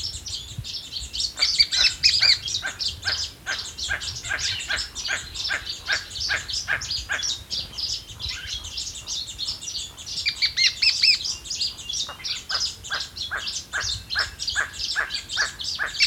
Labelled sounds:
White-throated Toucanet (Aulacorhynchus albivitta)
- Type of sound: song